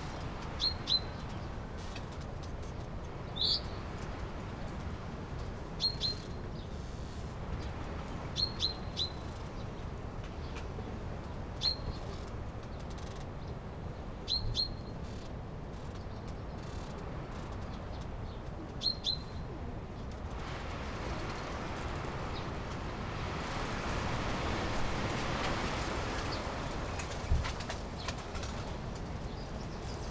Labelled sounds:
Common Chaffinch (Fringilla coelebs)
- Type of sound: call